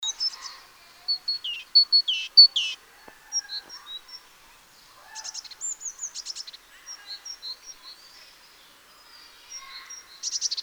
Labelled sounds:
Great Tit (Parus major)
- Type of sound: song
- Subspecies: major
- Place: Warszawa (near Warsaw), Warszawa, Mazowieckie, Poland
- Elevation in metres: 100
- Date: 2013-02-23 14:30